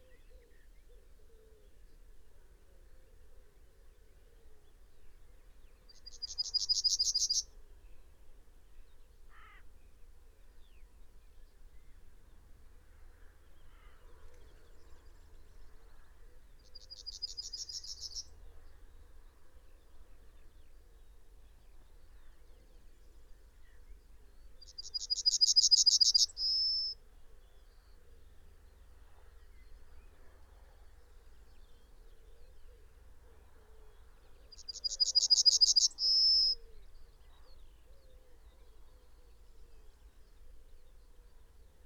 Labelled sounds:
Yellowhammer (Emberiza citrinella)
- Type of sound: song